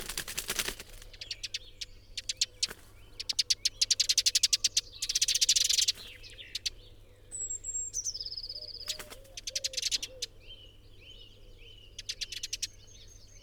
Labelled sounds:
Eurasian Tree Sparrow (Passer montanus)
- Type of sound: call
- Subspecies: montanus
- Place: Ryedale District (near Helperthorpe), North Yorkshire, England, United Kingdom
- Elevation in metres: 80
- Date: 2020-05-09 06:30